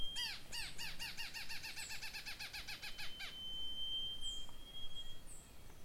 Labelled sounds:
Grey-hooded Flycatcher (Mionectes rufiventris)
- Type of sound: song
- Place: Serra dos Órgãos National Park - RJ, Brazil
- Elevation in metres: 1750
- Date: 2015-11-01 10:30